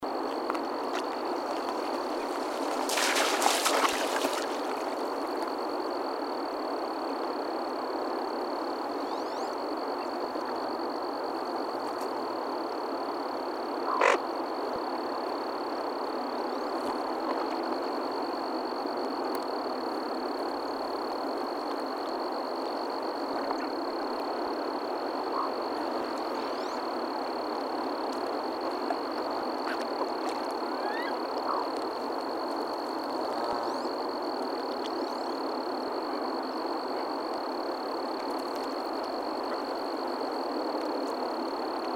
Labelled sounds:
Lesser Scaup (Aythya affinis)
- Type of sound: call
- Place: Capitol Lake, Baton Rouge, Louisiana, United States
- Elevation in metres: 10
- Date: 2010-12-05 14:00